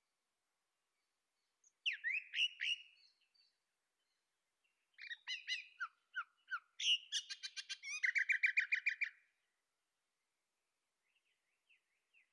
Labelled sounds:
Chinese Blackbird (Turdus mandarinus)
- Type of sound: song